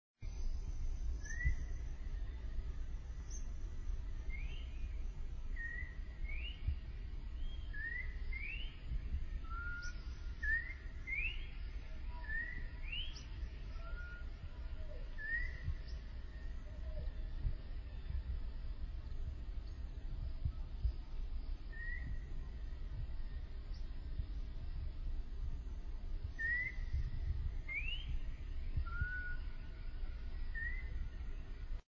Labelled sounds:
Orange-backed Troupial (Icterus croconotus)
- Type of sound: song
- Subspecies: croconotus
- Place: Camp Site Sepriato2, Cusco, coordinates-11.49, -72.47, Peru
- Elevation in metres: 400
- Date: 0207-07-19 08:00